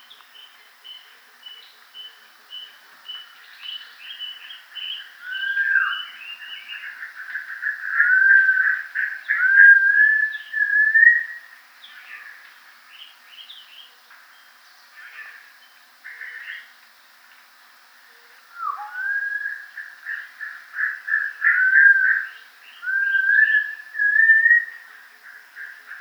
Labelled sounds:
Finsch's Rufous Thrush (Stizorhina finschi)
- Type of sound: song